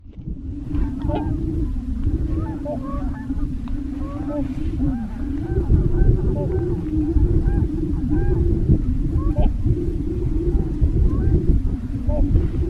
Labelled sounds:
Trumpeter Swan (Cygnus buccinator)
- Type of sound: call
- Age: adult
- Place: Oak Hammock Marsh, Canada
- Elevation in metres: 240
- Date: 2020-04-12 17:30
- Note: Lone swan near a large flock of Canada Geese, standing on frozen marsh, closest geese were at least 10 metres away from swan. Unseasonably cold April afternoon (approx -5C), occasional light snow. The swan would occasionally stand upright and stretch and beat wings as if practising a display